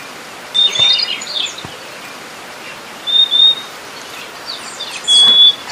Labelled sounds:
Purple-throated Euphonia (Euphonia chlorotica)
- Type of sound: song
- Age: adult
- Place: Euclides da Cunha, Bahia, Brazil
- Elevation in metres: 550
- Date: 2022-01-09 9:17